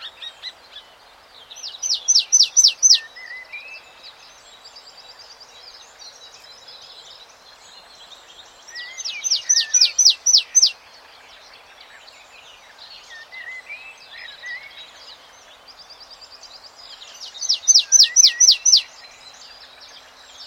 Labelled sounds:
Marsh Tit (Poecile palustris)
- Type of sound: song